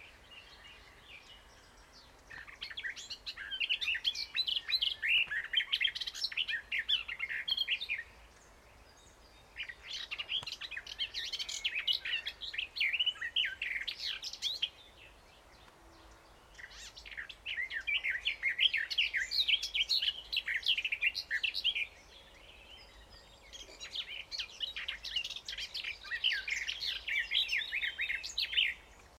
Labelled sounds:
Garden Warbler (Sylvia borin)
- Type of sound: song